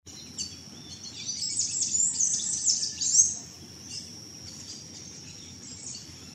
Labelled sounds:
Palm Tanager (Thraupis palmarum)
- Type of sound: song
- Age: adult
- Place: Coqueiro Seco, Alagoas, Brazil
- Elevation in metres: 20
- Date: 2020-09-17 06:00